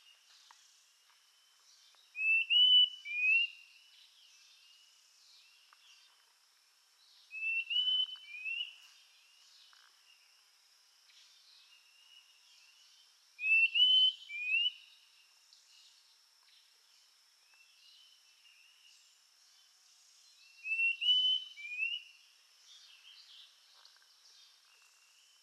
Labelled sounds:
Greater Pewee (Contopus pertinax)